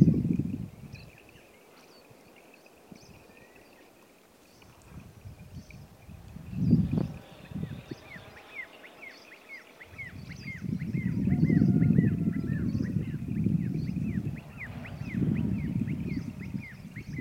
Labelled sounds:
Jameson's Snipe (Gallinago jamesoni)